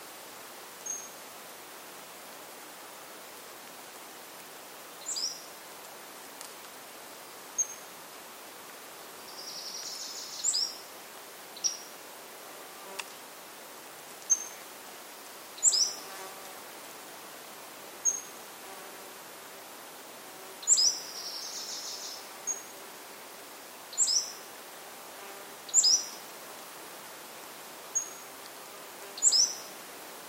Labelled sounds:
Pacific-slope Flycatcher (Empidonax difficilis)
- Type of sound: song
- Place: Neah Bay, Clallam County, Washington, United States
- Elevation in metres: 90
- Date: 2015-05-24 10:56